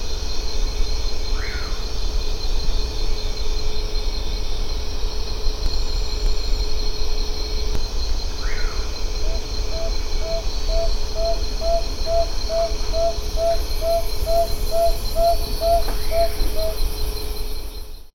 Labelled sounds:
Tawny-bellied Screech Owl (Megascops watsonii)
- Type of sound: song